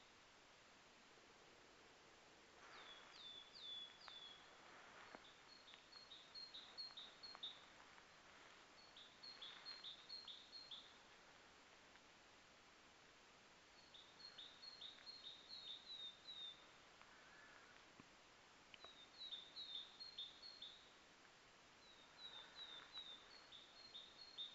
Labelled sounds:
Willow Tit (Poecile montanus)
- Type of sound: song